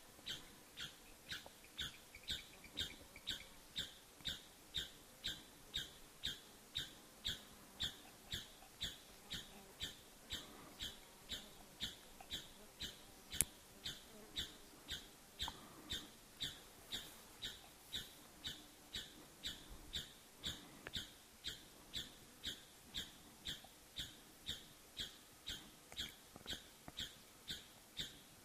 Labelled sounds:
Neblina Tapaculo (Scytalopus altirostris)
- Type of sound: song